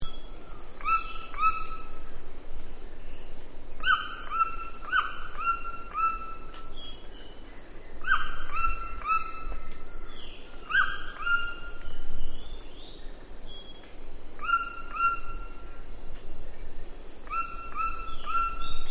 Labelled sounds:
White-throated Toucan (Ramphastos tucanus)
- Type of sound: song
- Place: Manu Learning Center, Madre de Dios, Peru
- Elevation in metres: 500
- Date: 2011-07-10 06:19
- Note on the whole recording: Extended cut of natural song. Habitat is advanced secondary forest